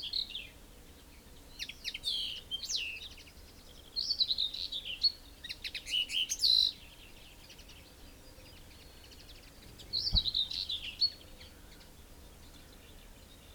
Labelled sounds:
Common Linnet (Linaria cannabina)
- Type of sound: song